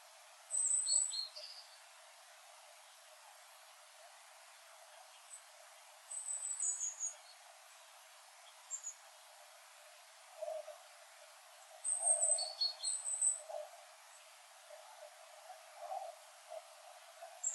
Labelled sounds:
Goldcrest (Regulus regulus)
- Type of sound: call